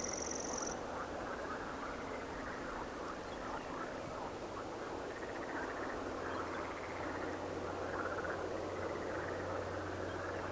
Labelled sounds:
Common Grasshopper Warbler (Locustella naevia)
- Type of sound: song